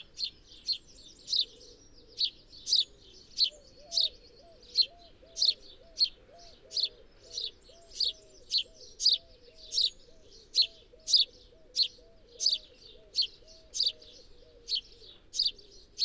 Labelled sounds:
House Sparrow (Passer domesticus)
- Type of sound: song